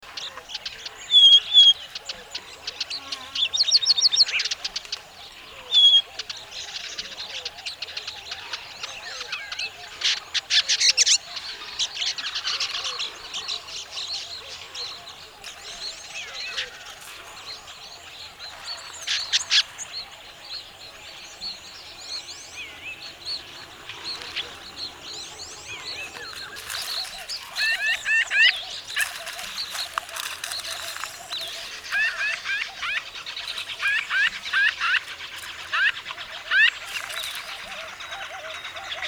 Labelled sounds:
Barka Indigobird (Vidua larvaticola)
- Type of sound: call, song
- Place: Gambela, Dembidolo Road, Ethiopia
- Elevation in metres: 550
- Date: 2014-12-17 08:25
- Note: natural vocalization; a little bit of song and calls from a male bird perched on top of a large brush pile at the edge of dry forest and savanna. I am unsure if any of the calls later in the cut are from the indigobird